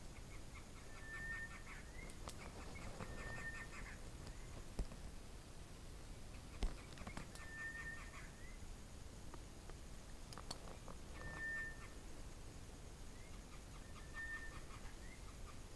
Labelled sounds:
Brown Illadopsis (Illadopsis fulvescens)